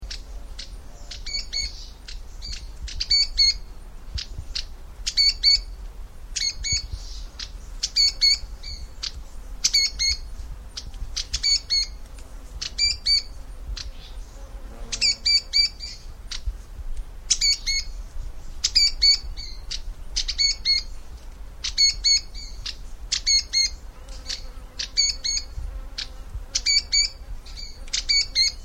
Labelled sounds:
Azara's Spinetail (Synallaxis azarae)
- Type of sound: alarm call
- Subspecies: samaipatae
- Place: Southwestern slope of Cerro Campamentito, Chuquisaca 2700 -, Bolivia
- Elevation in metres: 2900
- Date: 1992-03-24